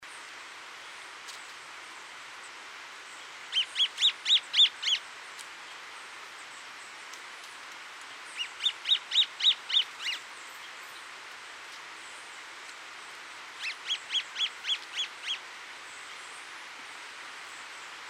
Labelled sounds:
Orange-eyed Thornbird (Phacellodomus erythrophthalmus)
- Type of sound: call, song
- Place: Ubatuba, SP. Fazenda Angelim, Brazil
- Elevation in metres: 30
- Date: 2001-09-25 10:52
- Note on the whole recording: humid forest edge - same birds as recorded in XC277541, now after playback